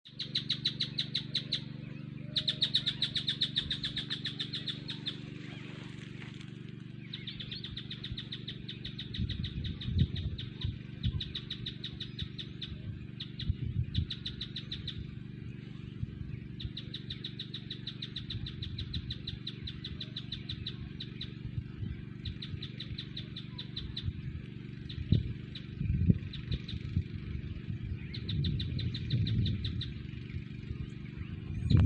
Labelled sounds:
Grey-headed Kingfisher (Halcyon leucocephala)
- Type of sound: call
- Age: adult
- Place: Mandegee farm, oloitoktok, Kenya
- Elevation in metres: 1500
- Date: 2020-09-29 10:07
- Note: bird vocalising naturally after play-back